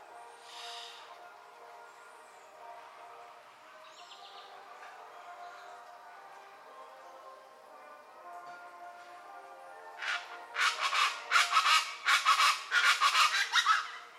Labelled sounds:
Plain Chachalaca (Ortalis vetula)
- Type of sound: song